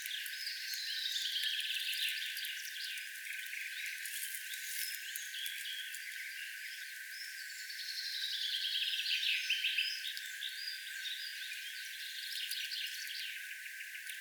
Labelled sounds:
Collared Flycatcher (Ficedula albicollis)
- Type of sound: song